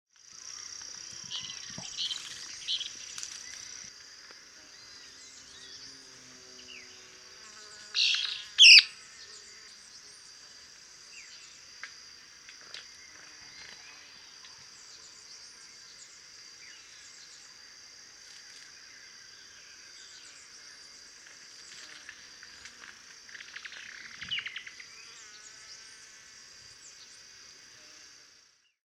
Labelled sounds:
Rufous-crowned Elaenia (Elaenia ruficeps)
- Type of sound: call
- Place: Zanderij, Airport area, Suriname
- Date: 2009-03-14